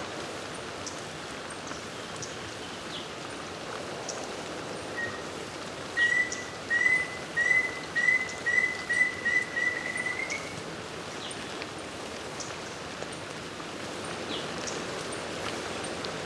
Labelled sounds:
Chestnut-naped Antpitta (Grallaria nuchalis)
- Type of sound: song